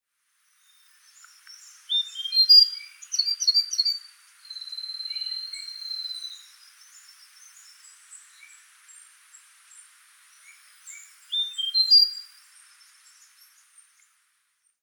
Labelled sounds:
Yellow-bellied Warbler (Abroscopus superciliaris)
- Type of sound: begging call, song
- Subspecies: sakaiorum
- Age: adult
- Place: Gohtong Jaya, Pahang, Malaysia
- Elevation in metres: 950
- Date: 2024-01-25 10:30